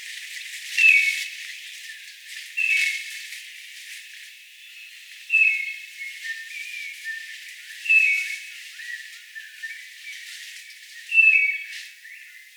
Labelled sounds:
Silver-breasted Broadbill (Serilophus lunatus)
- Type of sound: song
- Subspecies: rubropygius
- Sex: male
- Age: adult
- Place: Soraipung, Dehing Patkai Wildlife Sanctuary, Assam, India
- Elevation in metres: 170
- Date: 2024-02-10 10:00